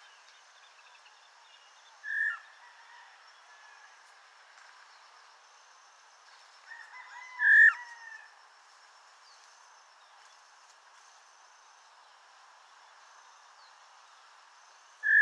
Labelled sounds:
Lesser Ground Cuckoo (Morococcyx erythropygus)